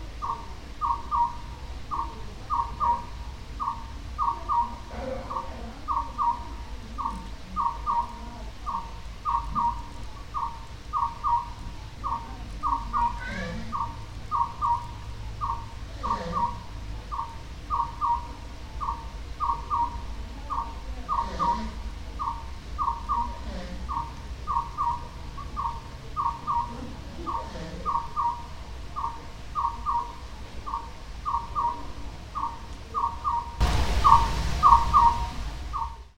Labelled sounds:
Oriental Scops Owl (Otus sunia)
- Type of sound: song